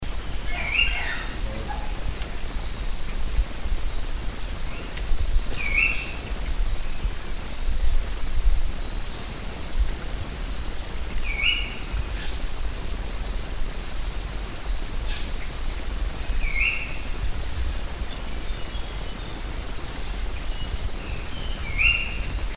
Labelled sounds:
Brehm's Tiger Parrot (Psittacella brehmii)
- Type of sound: call
- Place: near Attenborough camp, Arfak Mountains, Papua, Indonesia
- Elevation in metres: 2030
- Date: 2008-08-20